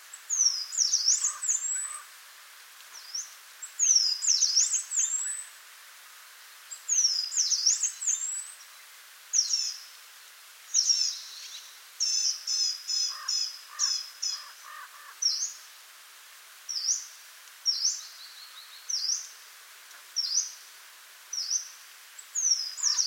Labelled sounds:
Yellow-browed Warbler (Phylloscopus inornatus)